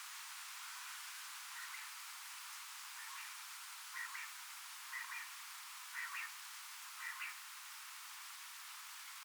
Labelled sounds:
Common Quail (Coturnix coturnix)
- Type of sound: nocturnal flight call
- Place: Otegem, Belgium
- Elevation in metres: 30
- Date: 2023-05-23 04:18